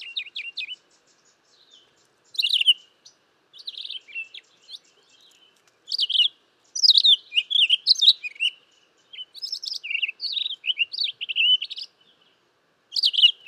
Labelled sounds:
Townsend's Solitaire (Myadestes townsendi)